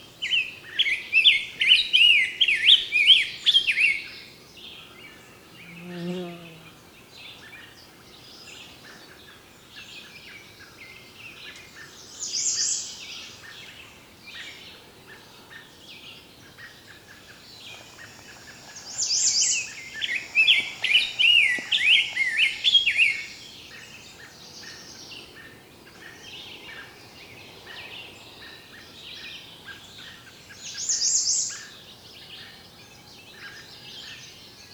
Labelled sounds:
Rose-breasted Grosbeak (Pheucticus ludovicianus)
- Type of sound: song